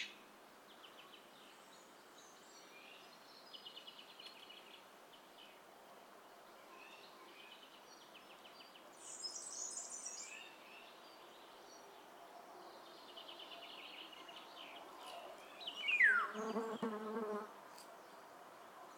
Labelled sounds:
Eurasian Golden Oriole (Oriolus oriolus)